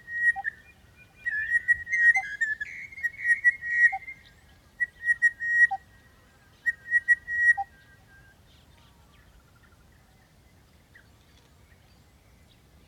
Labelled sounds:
Crested Bellbird (Oreoica gutturalis)
- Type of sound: song